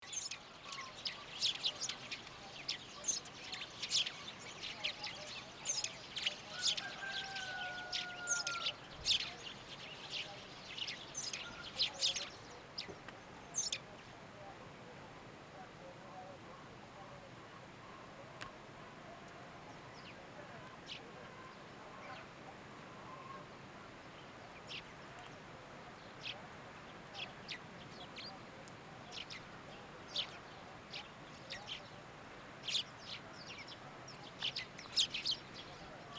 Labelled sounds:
Eurasian Tree Sparrow (Passer montanus)
- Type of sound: call, song
- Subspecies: montanus
- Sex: female, male
- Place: Toky, Pidvolochys'kyi district, Ternopil's'ka oblast, Ukraine
- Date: 2018-02-09 13:02